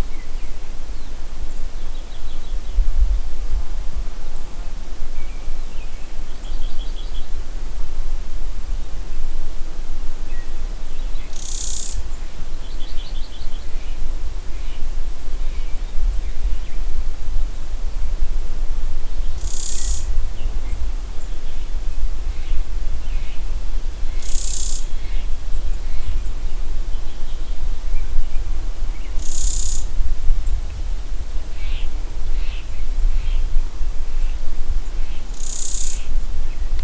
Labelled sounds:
Crescent-chested Warbler (Oreothlypis superciliosa)
- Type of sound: call